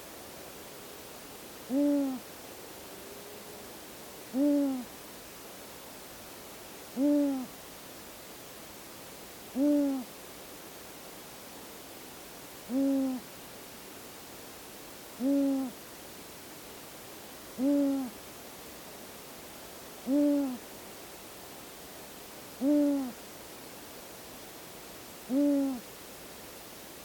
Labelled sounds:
Long-eared Owl (Asio otus)
- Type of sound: song